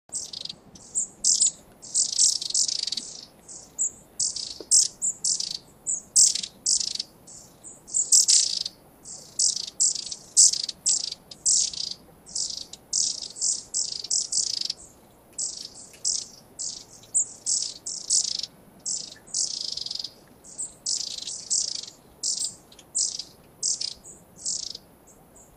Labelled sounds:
Long-tailed Tit (Aegithalos caudatus)
- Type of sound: call
- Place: Dahme-Spreewald (near Heidesee), Brandenburg, Germany
- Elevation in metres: 50
- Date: 2015-02-16 08:25